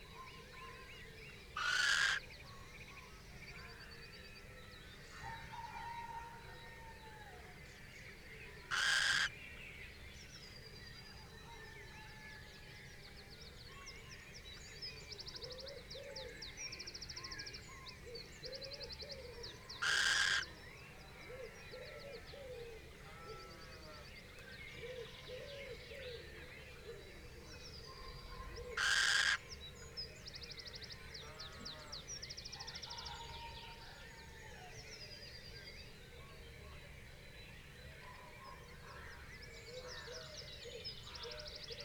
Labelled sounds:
Little Owl (Athene noctua)
- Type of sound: call